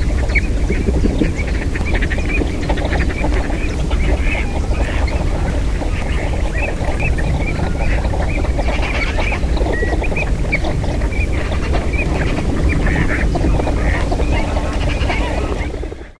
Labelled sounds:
Northern Shoveler (Spatula clypeata)
- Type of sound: call